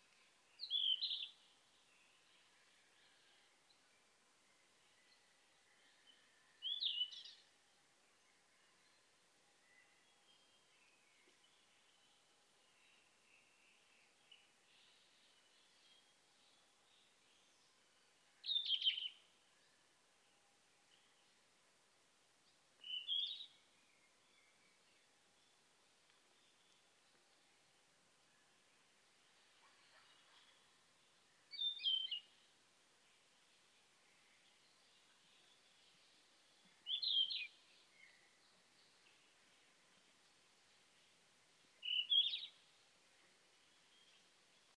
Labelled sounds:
Yellow-rumped Flycatcher (Ficedula zanthopygia)
- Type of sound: song